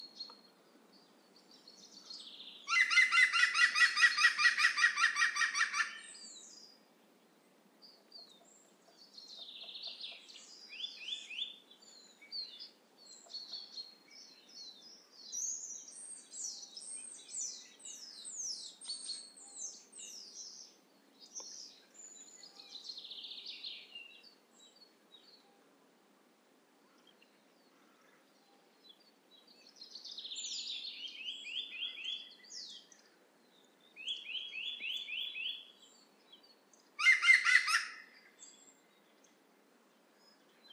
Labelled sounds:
European Green Woodpecker (Picus viridis)
- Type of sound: call
- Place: Oder-Spree (near Storkow (Mark)), Brandenburg, Germany
- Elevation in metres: 40
- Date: 2020-03-01 06:57